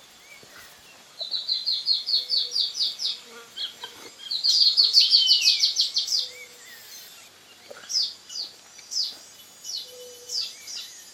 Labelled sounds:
Black-throated Antbird (Myrmophylax atrothorax)
- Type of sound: call, song
- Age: adult
- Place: Sinop, Mato Grosso, Estrada Clotilde, Brazil
- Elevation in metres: 380
- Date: 2022-09-21 10:21
- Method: in the hand